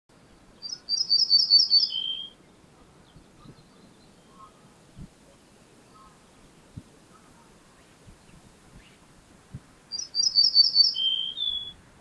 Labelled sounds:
Ortolan Bunting (Emberiza hortulana)
- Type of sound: song
- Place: Oder-Spree (near Bad Saarow), Brandenburg, Germany
- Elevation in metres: 70
- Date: 2018-05-04 10:13